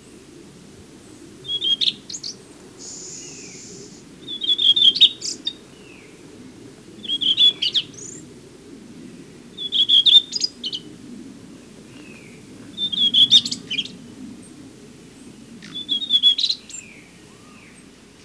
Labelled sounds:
Glossy-black Thrush (Turdus serranus)
- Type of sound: song